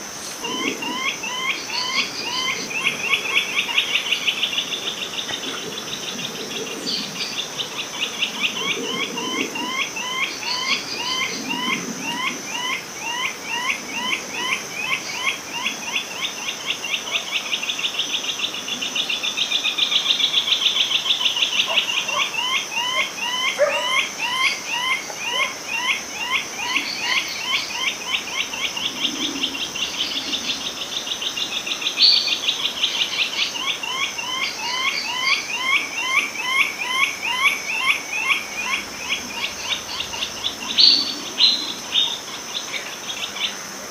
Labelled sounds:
Planalto Woodcreeper (Dendrocolaptes platyrostris)
- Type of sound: song
- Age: adult
- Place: Fazenda Grotão, Planaltina, Brasilia, Distrito Federal, Brazil
- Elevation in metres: 1000
- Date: 2022-04-09 15:39